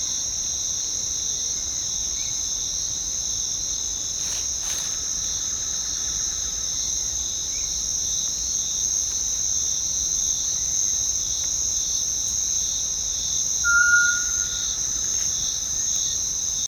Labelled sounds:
Thicket Tinamou (Crypturellus cinnamomeus)
- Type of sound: song